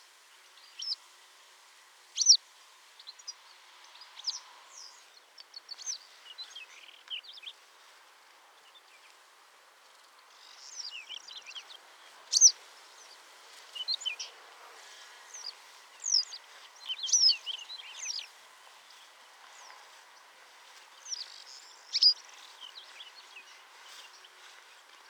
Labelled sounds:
Western Yellow Wagtail (Motacilla flava)